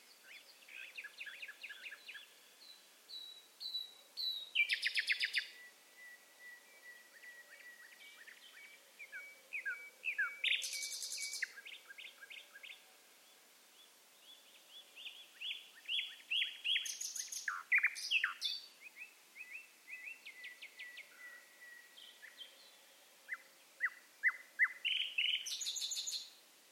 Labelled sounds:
Common Nightingale (Luscinia megarhynchos)
- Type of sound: song